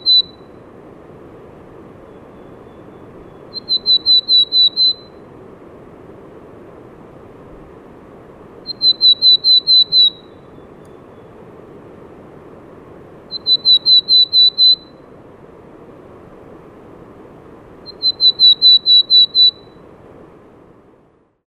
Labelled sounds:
Willow Tit (Poecile montanus)